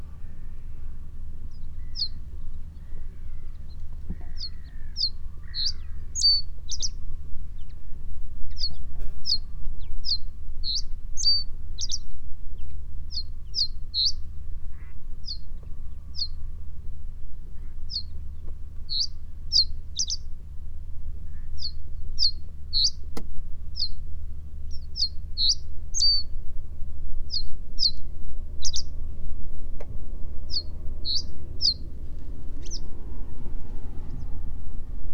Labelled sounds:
Common Reed Bunting (Emberiza schoeniclus)
- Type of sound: song
- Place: Oosterbierum, Waadhoeke, Friesland, Netherlands
- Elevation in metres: 0
- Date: 2023-05-10 14:30